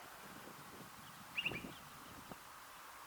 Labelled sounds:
Upland Sandpiper (Bartramia longicauda)
- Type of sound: flight call
- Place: Doutor Pedrinho, Doutor Pedrinho, Santa Catarina, Brazil
- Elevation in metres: 500
- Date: 2016-10-28 16:01